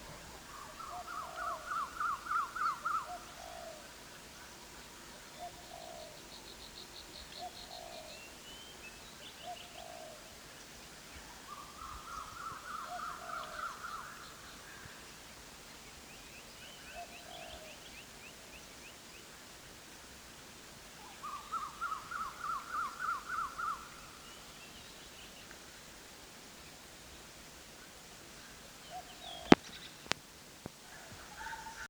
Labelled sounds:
Asian Koel (Eudynamys scolopaceus)